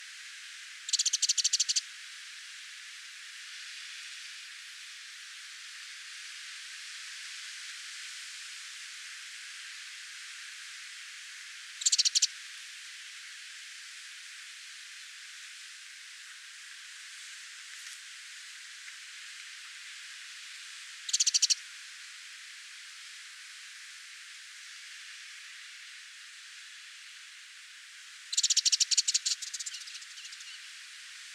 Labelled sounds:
Iago Sparrow (Passer iagoensis)
- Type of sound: call
- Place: Farol de Barril, Tarrafal de São Nicolau, Cape Verde
- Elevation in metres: 0
- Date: 2022-04-13 09:30